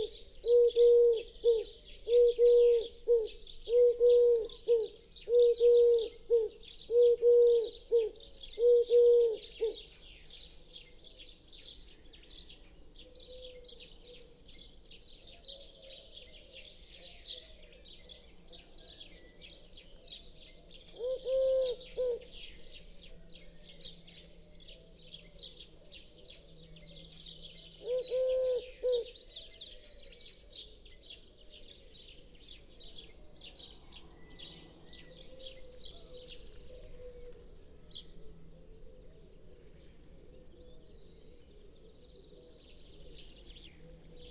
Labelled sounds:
Eurasian Collared Dove (Streptopelia decaocto)
- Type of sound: song